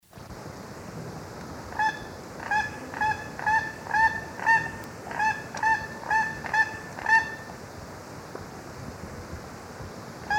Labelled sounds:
Plate-billed Mountain Toucan (Andigena laminirostris)
- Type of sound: call
- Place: Cotopaxi: Las Palmas, Ecuador
- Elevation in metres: 2350
- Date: 1996-11-20 16:00